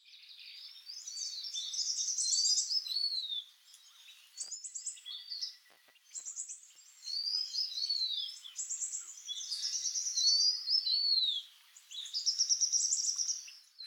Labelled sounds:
Blue-winged Minla (Actinodura cyanouroptera)
- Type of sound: call, song
- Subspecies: wingatei
- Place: Phou Sam Soum, Xiangkhouang, Laos
- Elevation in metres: 2200
- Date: 2023-02-14 08:30